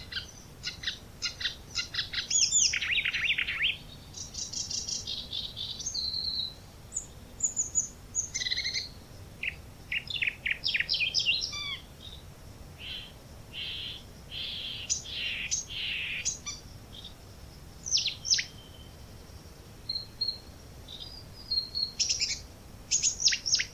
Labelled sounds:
Marsh Warbler (Acrocephalus palustris)
- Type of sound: song